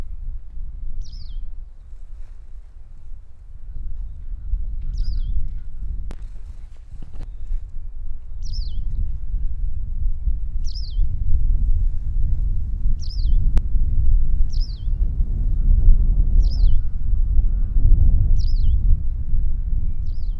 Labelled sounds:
Australian Pipit (Anthus australis)
- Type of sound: flight call
- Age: adult
- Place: Loccota, Flinders Council, Tasmania, Australia
- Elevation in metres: 20
- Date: 2023-08-29 16:00
- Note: Relatively distant recording with bird in flight